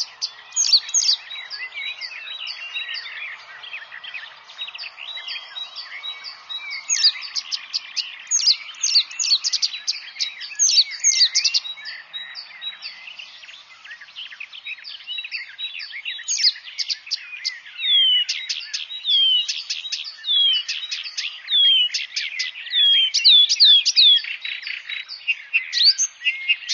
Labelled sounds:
Blyth's Reed Warbler (Acrocephalus dumetorum)